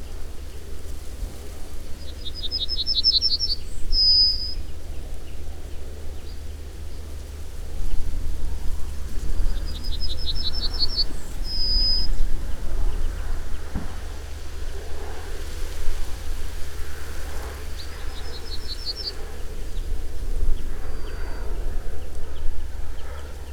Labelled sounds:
Yellowhammer (Emberiza citrinella)
- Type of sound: song